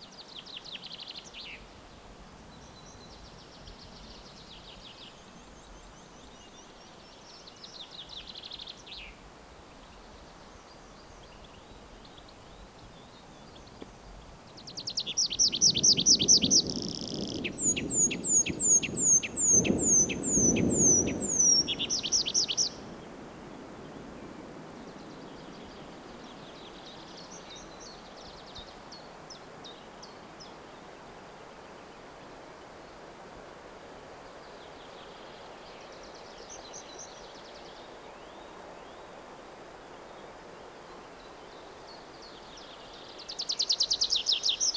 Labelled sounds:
Tree Pipit (Anthus trivialis)
- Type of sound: song